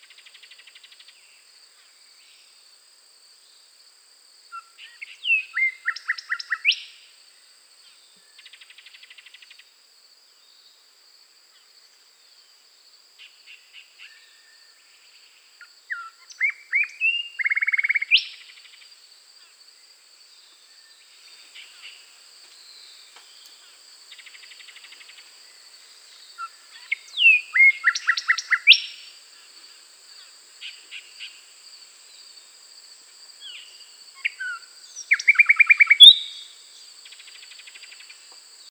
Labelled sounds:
Sinaloa Wren (Thryophilus sinaloa)
- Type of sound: song